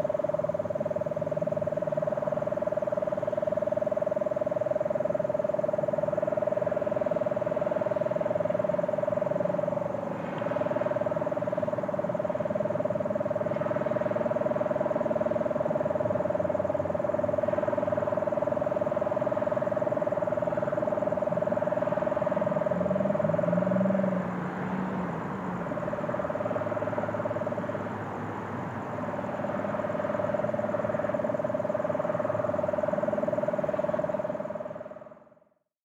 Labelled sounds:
Lesser Nighthawk (Chordeiles acutipennis)
- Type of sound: song